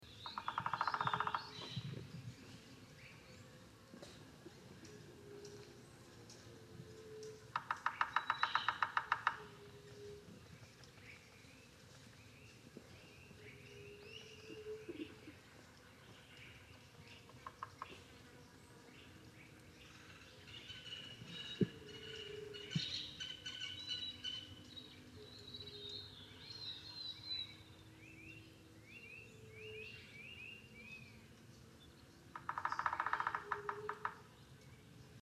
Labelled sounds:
Golden-cheeked Woodpecker (Melanerpes chrysogenys)
- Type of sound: drumming
- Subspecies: chrysogenys
- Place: Pichilingue Road, Sinaloa, Mexico
- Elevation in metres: 200
- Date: 2019-04-18 07:55
- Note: not seen actually drumming; ID on circumstantial evidence and the variable, irregular drum typical of this species